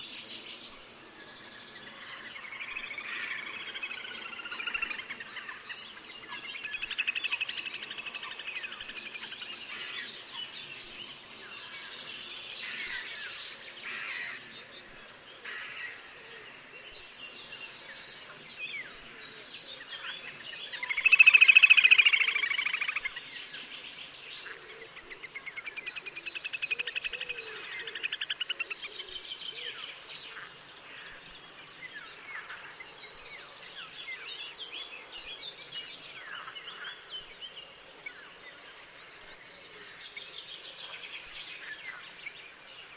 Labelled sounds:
Little Grebe (Tachybaptus ruficollis)
- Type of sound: song
- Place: Dombes swamp, France
- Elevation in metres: 280
- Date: 2012-05-01 09:00